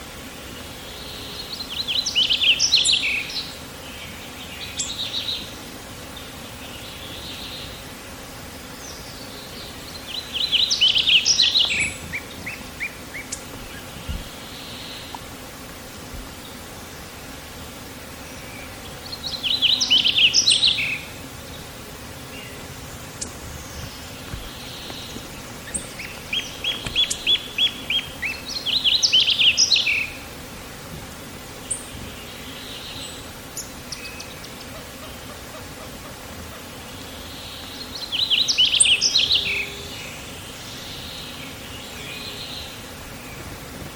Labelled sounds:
Southern Yellowthroat (Geothlypis velata)
- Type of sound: song